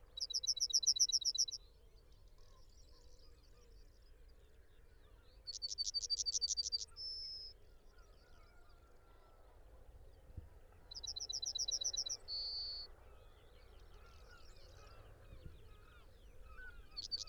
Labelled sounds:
Yellowhammer (Emberiza citrinella)